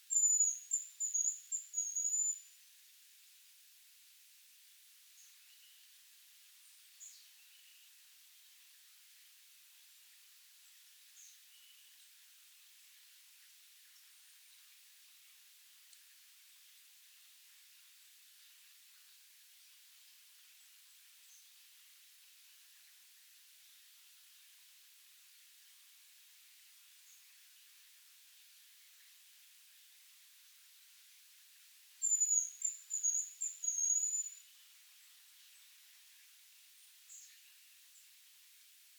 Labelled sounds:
Hazel Grouse (Tetrastes bonasia)
- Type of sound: song